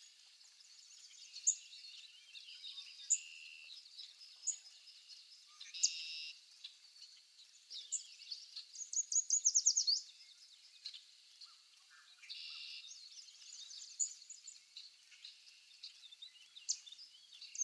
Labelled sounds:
American Yellow Warbler (Setophaga aestiva)